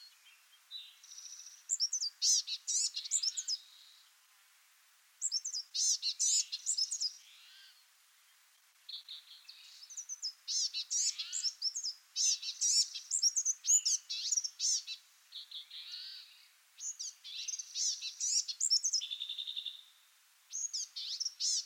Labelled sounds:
Blue-grey Gnatcatcher (Polioptila caerulea)